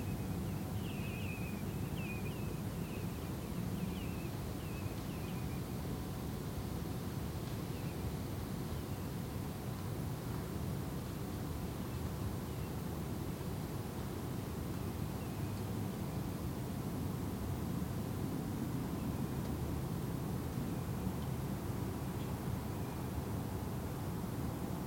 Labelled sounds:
Common Redshank (Tringa totanus)
- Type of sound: nocturnal flight call